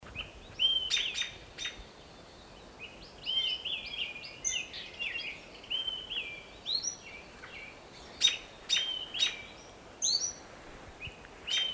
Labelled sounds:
Olive-sided Flycatcher (Contopus cooperi)
- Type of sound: song
- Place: Greer, Apache County, Arizona, United States
- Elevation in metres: 2800
- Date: 2016-06-26 05:00
- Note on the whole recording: morning chorus. The OSFL was perched at the tippy top of a pine tree singing repeatedly for about 20 minutes. Habitat is pine, fir, spruce forest with meadow openings. Recording was not modified. The distance to the singing bird was about 100'